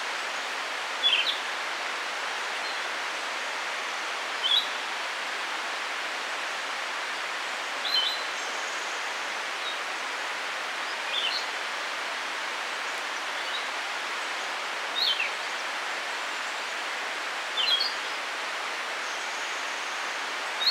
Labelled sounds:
Andean Solitaire (Myadestes ralloides)
- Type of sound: song